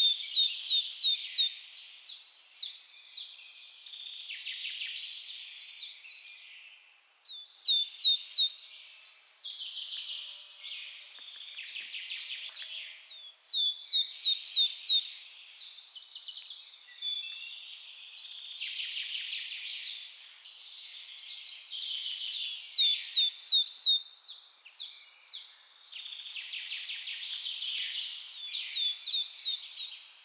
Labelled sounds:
Willow Tit (Poecile montanus)
- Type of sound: song